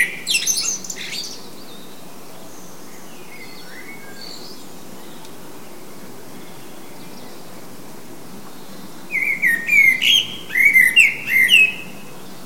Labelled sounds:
Common Blackbird (Turdus merula)
- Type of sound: song